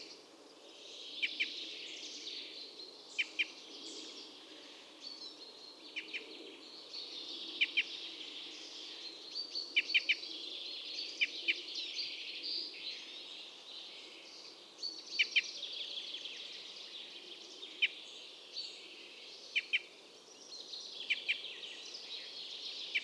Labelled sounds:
Red Crossbill (Loxia curvirostra)